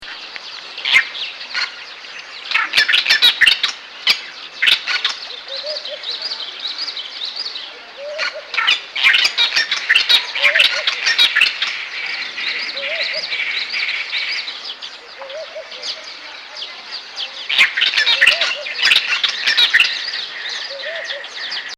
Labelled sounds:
Fork-tailed Drongo (Dicrurus adsimilis)
- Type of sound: call (duet)
- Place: Gashora, Bugesera, Rwanda
- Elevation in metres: 1340
- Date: 2010-04-22 06:53
- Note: more actually a chatter between 2 birds